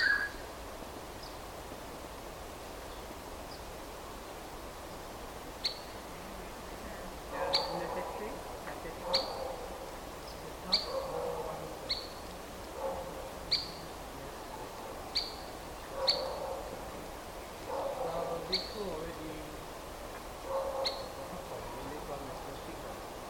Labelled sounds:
Grey-capped Pygmy Woodpecker (Yungipicus canicapillus)
- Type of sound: call